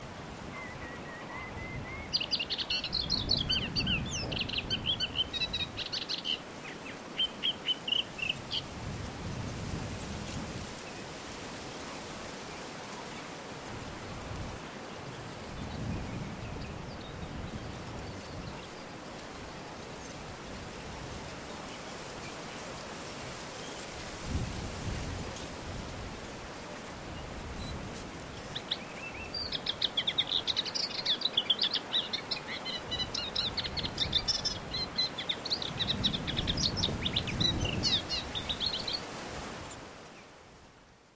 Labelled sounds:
Moustached Warbler (Acrocephalus melanopogon)
- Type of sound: song
- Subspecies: melanopogon
- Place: Réserve naturelle des Marais du Vigueiras, Camargue, France
- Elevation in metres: 0
- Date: 2019-04-13 08:30
- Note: The wind makes the singer remained hidden.Same bird as in XC466746